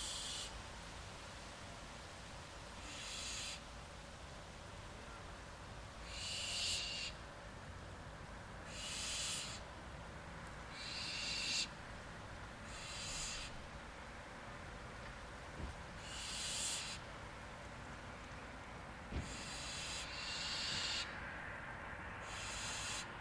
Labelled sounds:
Western Barn Owl (Tyto alba)